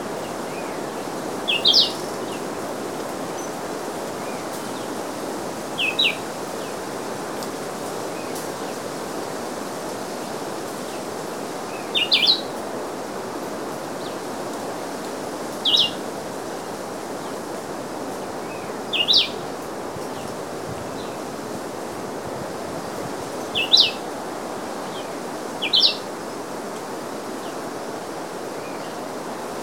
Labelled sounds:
Noronha Vireo (Vireo gracilirostris)
- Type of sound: song